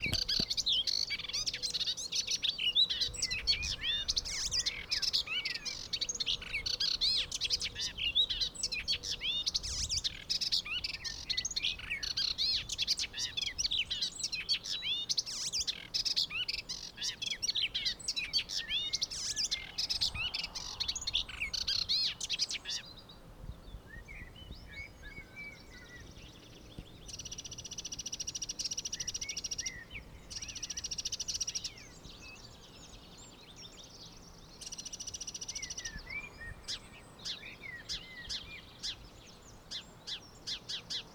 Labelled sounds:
Melodious Warbler (Hippolais polyglotta)
- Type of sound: song
- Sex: male
- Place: Pontorson, Manche, Normandie, France
- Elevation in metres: 10
- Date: 2020-04-19 08:30